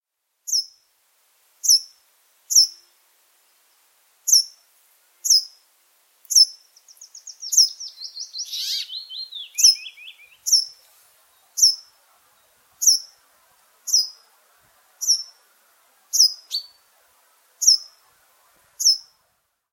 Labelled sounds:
Brambling (Fringilla montifringilla)
- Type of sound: call
- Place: Staupshaugen, Levanger, Nord-Trøndelag, Norway
- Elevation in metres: 20
- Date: 2017-05-09 08:00